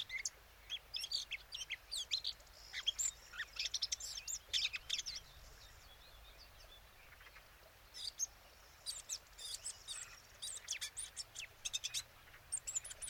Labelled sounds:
Eurasian Blackcap (Sylvia atricapilla)
- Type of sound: song